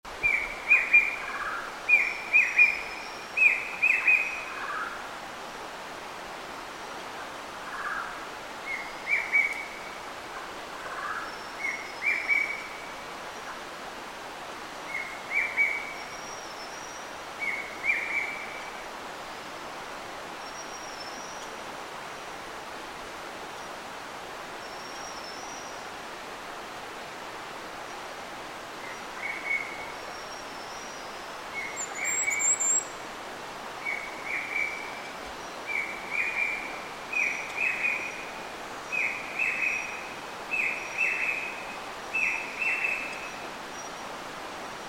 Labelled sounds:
Dark Hawk-Cuckoo (Hierococcyx bocki)
- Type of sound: song
- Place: Mount Kinabalu, Sabah, Borneo, Malaysia
- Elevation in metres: 1540
- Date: 2010-03-19
- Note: This is usually now called Dark Hawk Cuckoo Hierococcyx bocki. It is resident on Mt Kinabalu